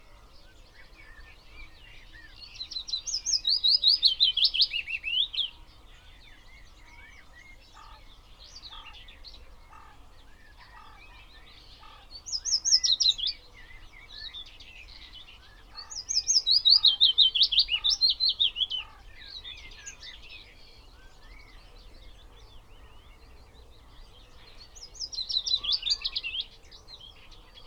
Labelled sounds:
Willow Warbler (Phylloscopus trochilus)
- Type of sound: song
- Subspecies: trochilus
- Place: Ryedale District (near Helperthorpe), North Yorkshire, England, United Kingdom
- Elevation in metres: 90
- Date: 2020-05-05 06:14